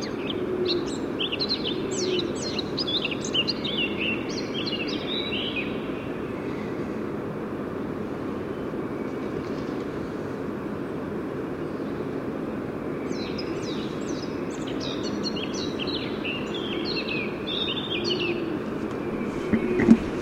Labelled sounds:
Eurasian Blackcap (Sylvia atricapilla)
- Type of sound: song